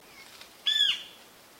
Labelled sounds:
Golden-olive Woodpecker (Colaptes rubiginosus)
- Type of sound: song
- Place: Versalles, Nicaragua
- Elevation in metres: 1000
- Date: 2016-12-29 09:30